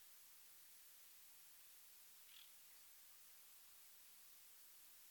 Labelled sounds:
Baillon's Crake (Zapornia pusilla)
- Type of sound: nocturnal flight call
- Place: Garraf (near Vilanova i la Geltrú), Barcelona, Catalunya, Spain
- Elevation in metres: 20
- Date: 2020-04-17 01:00